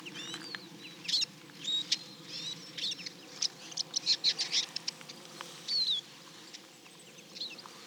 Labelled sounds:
Eurasian Siskin (Spinus spinus)
- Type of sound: birds chasing each other, flight call, mimicry/imitation
- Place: Saint-Léger-en-Yvelines, Yvelines, Île-de-France, France
- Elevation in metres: 130
- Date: 2021-03-07 08:00